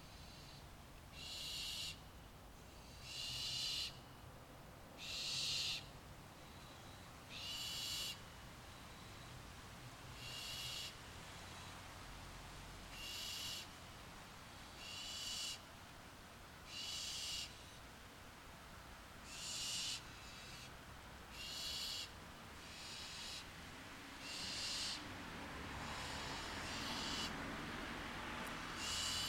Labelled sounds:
Western Barn Owl (Tyto alba)
- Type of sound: begging call